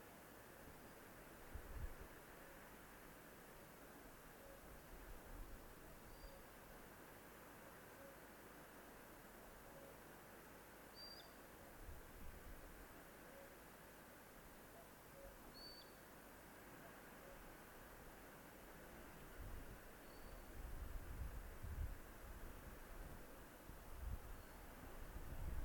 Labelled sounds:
Common Sandpiper (Actitis hypoleucos)
- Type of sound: nocturnal flight call
- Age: adult
- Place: Rùm, Highland Council, Scotland, United Kingdom
- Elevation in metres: 10
- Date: 2021-04-28 01:49